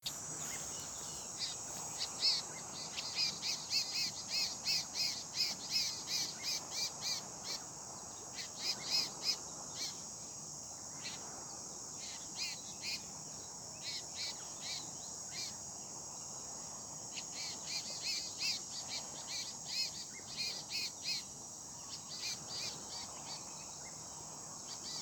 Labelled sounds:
Rufous-banded Honeyeater (Conopophila albogularis)
- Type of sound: song
- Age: adult
- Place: Nightcliff, Darwin Municipality, Northern Territory, Australia
- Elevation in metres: 10
- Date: 2021-11-21 05:56